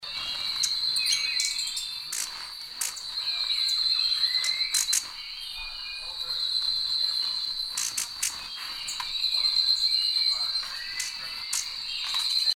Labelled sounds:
Purple-throated Mountaingem (Lampornis calolaemus)
- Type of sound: call
- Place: Monte Verde Cloud Forest Reserve, Costa Rica
- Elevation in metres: 1700
- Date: 2013-05-27 17:30
- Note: several birds at feeder